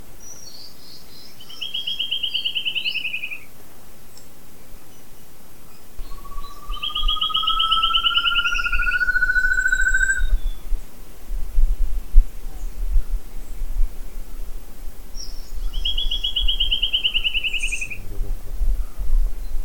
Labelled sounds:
Rufous-backed Antvireo (Dysithamnus xanthopterus)
- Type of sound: song
- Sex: male
- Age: adult
- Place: Itamonte, Minas Gerais, Brazil
- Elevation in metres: 2100
- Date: 2021-09-24 11:16